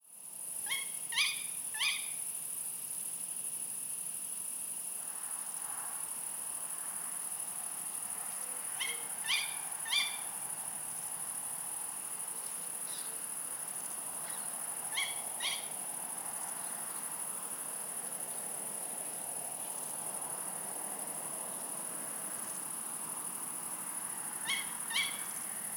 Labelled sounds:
Tawny Owl (Strix aluco)
- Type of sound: call
- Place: Villeneuve-sur-Vère, Tarn, Occitanie, France
- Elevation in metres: 280
- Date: 2020-08-05 21:20